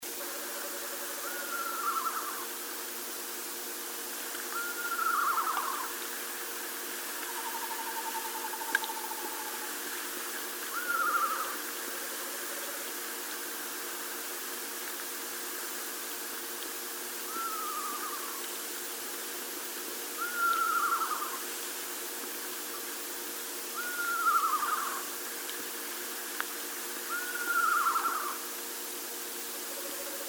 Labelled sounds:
Eastern Screech Owl (Megascops asio)
- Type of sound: song
- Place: Drew University, Madison, Morris County, NJ, United States
- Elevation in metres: 100
- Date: 1992-03-19
- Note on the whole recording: Agitated song (in response to whistled imitation), mixed with 'normal' song. Same bird as previous cut